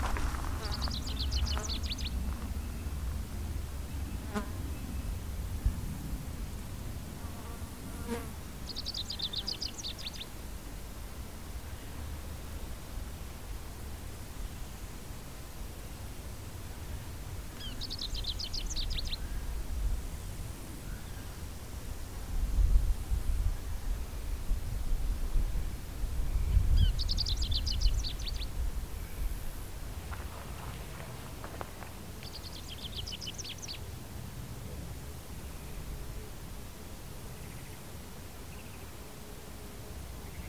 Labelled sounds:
Green-tailed Towhee (Pipilo chlorurus)
- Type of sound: song
- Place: Picture Canyon, Baca County, Colorado, United States
- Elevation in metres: 1300
- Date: 2016-06-09 12:30
- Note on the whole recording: The bird was singing from a rocky hillside that had chola, Tamarack, Willow and Juniper. It sang 7 times